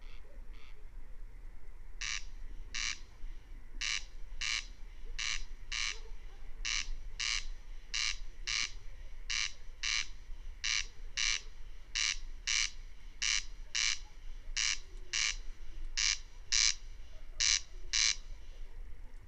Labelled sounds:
Corn Crake (Crex crex)
- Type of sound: song